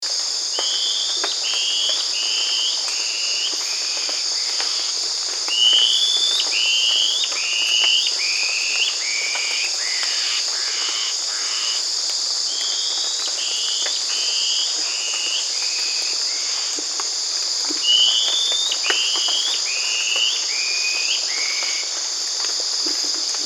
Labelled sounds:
White-throated Antbird (Oneillornis salvini)
- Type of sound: song
- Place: Carauari, State of Amazonas, Brazil
- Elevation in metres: 90
- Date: 2015-08-14 08:00